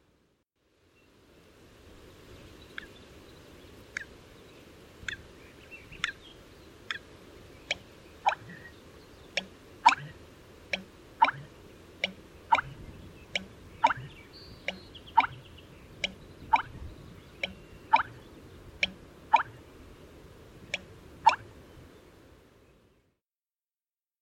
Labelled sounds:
American Bittern (Botaurus lentiginosus)
- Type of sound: song